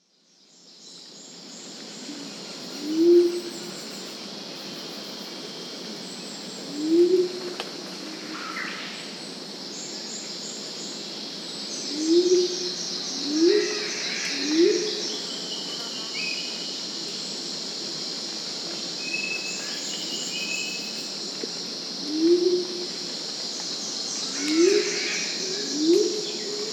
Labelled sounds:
Superb Fruit Dove (Ptilinopus superbus)
- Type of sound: song
- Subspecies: superbus
- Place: Mt Lewis, Atherton Tableland, Qld, Australia
- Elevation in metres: 1000
- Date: 2017-01-19 07:30